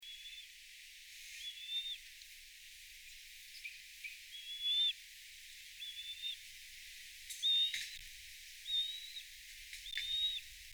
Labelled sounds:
Eastern Osprey (Pandion cristatus)
- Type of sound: call
- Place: Mangrove Boardwalk, Cairns Qld, Australia
- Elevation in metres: 2
- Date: 2015-07-01 12:30